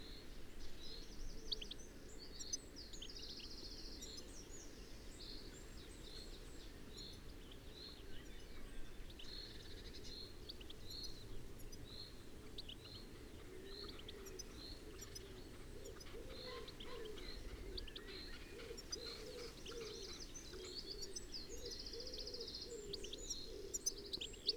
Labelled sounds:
European Goldfinch (Carduelis carduelis)
- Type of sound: call, song
- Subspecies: britannica
- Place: Ryedale District (near West Lutton), North Yorkshire, England, United Kingdom
- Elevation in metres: 100
- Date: 2022-06-05 06:45